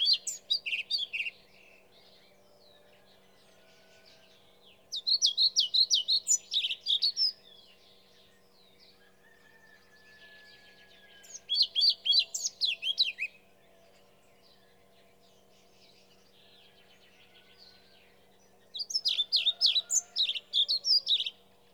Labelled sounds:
European Pied Flycatcher (Ficedula hypoleuca)
- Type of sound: song